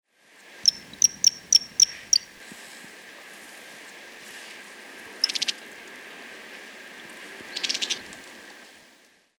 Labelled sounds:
Andean Tit-Spinetail (Leptasthenura andicola)
- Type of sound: call, foraging calls
- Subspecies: andicola
- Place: Pichincha: 1.5 km NW Papallacta Pass, Ecuador
- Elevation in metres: 3700